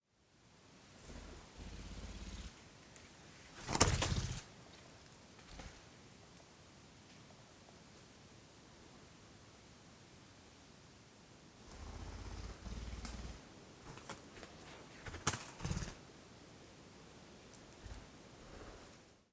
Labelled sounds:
Hazel Grouse (Tetrastes bonasia)
- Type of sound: wing flutter
- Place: Stor-Bränntjärnmyran, Vindeln Municipality, Västerbottens län, Sweden
- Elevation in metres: 220
- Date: 2021-09-19 06:00